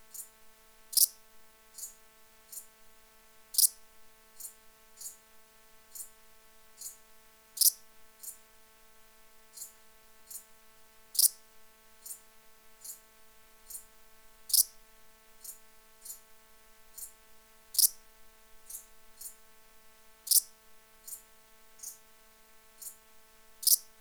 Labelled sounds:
Psorodonotus specularis